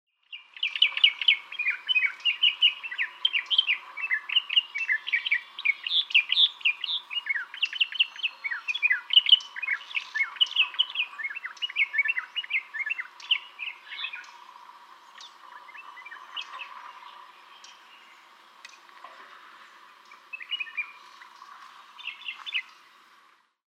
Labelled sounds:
Yellow-throated Bulbul (Pycnonotus xantholaemus)
- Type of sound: song
- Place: Highway 65, Theni County, Tamil Nadu, India
- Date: 2017-04-14 9:30